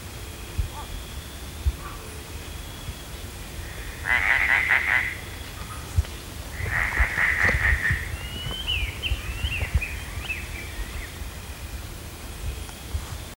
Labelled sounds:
Strong-billed Woodcreeper (Xiphocolaptes promeropirhynchus)
- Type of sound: song